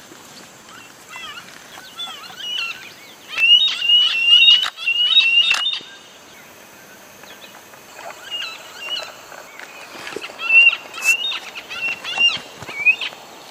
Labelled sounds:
Red-fan Parrot (Deroptyus accipitrinus)
- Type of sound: song
- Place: Presidente Figueiredo, Amazonas, Brazil
- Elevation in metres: 70
- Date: 2019-08-01 15:24